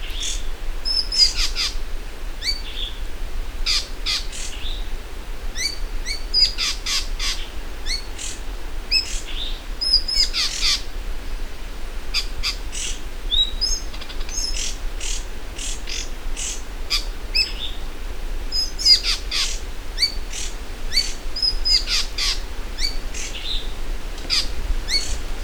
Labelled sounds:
Crested Drongo (Dicrurus forficatus)